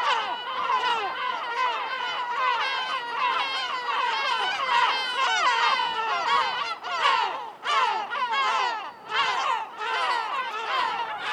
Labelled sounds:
Yellow-legged Gull (Larus michahellis)